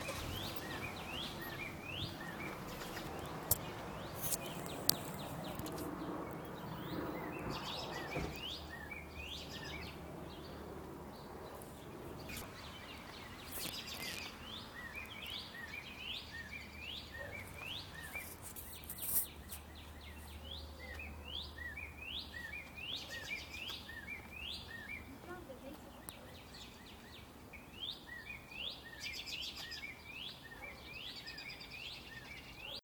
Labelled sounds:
Northern Cardinal (Cardinalis cardinalis)
- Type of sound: song
- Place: North Hempstead (near Williston Park), Nassau County, New York, United States
- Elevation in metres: 34